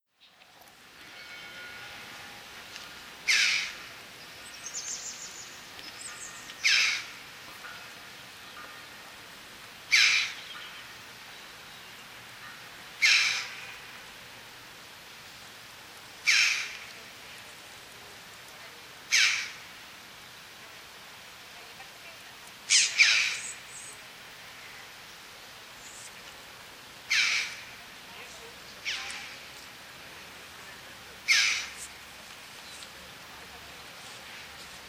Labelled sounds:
Red-billed Chough (Pyrrhocorax pyrrhocorax)
- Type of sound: call
- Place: Ronda, Andalucía, Spain
- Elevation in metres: 530
- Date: 2009-09-15 20:17
- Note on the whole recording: Yes, it's a little bit noisy, but I had only one day to do this recording